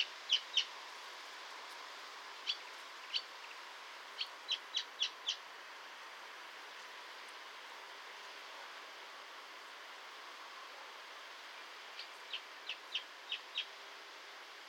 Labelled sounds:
Marsh Warbler (Acrocephalus palustris)
- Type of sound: imitation